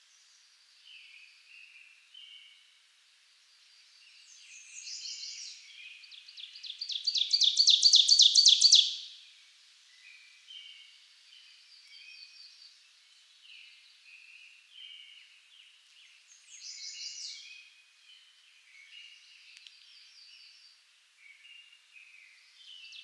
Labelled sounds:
Ovenbird (Seiurus aurocapilla)
- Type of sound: song